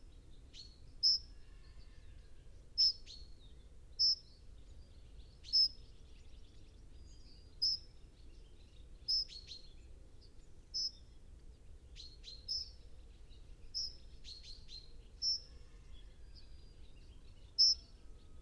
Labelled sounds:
Dunnock (Prunella modularis)
- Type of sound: call